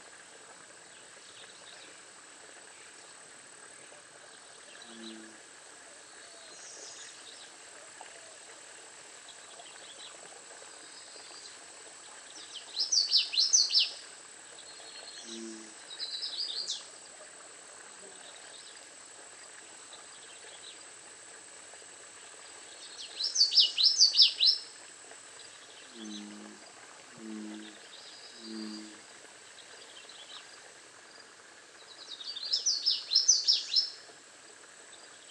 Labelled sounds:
Common Yellowthroat (Geothlypis trichas)
- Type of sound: song